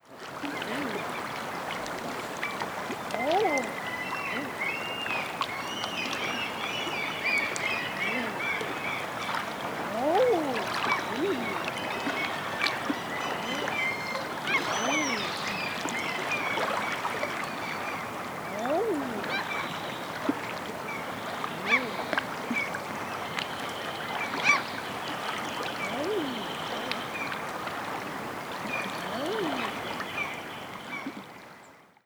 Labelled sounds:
Common Eider (Somateria mollissima)
- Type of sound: song
- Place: Kallvik, Helsinki, Uusimaa, Finland
- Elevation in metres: 0
- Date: 2023-05-01 06:20